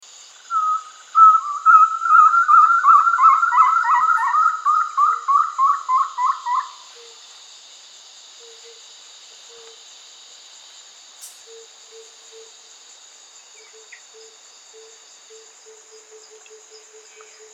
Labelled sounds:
Red-billed Dwarf Hornbill (Lophoceros camurus)
- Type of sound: song
- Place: Kakum NP (walkway), Ghana
- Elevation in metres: 220
- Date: 2016-04-06